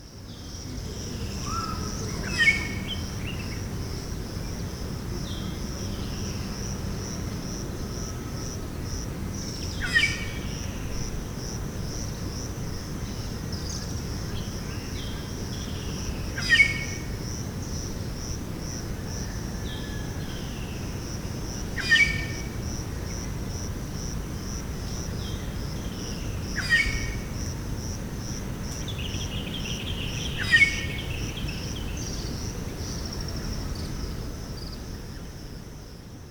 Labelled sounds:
Splendid Starling (Lamprotornis splendidus)
- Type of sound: call
- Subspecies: splendidus
- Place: Botanical Gardens Entebbe, Wakisso District, Uganda
- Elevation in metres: 1100
- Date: 2013-06-04 07:00